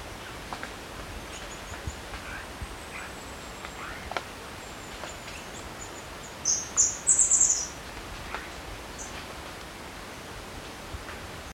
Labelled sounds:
Roraiman Flycatcher (Myiophobus roraimae)
- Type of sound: song